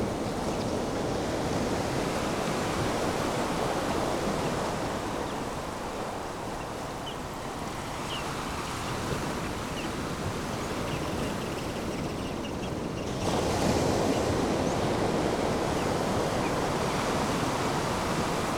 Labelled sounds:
Ruddy Turnstone (Arenaria interpres)
- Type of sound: call